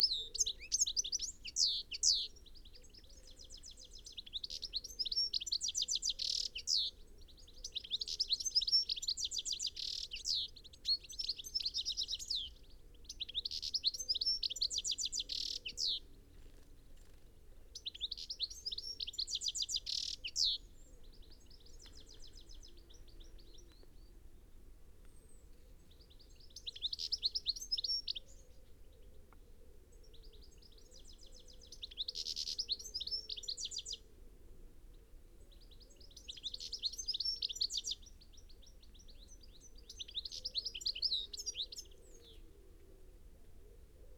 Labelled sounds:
European Goldfinch (Carduelis carduelis)
- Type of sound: song
- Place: Ryedale District (near West Lutton), North Yorkshire, England, United Kingdom
- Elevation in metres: 100
- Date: 2018-07-22 06:35
- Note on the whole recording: Goldfinch song ... not filtered ... parabolic ... background noise